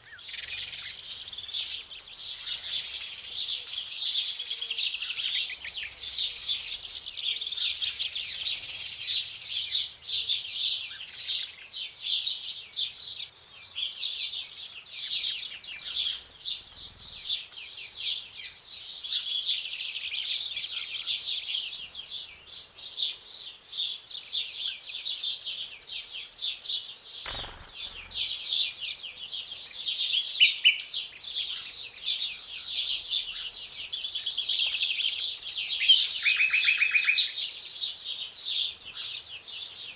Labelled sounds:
House Sparrow (Passer domesticus)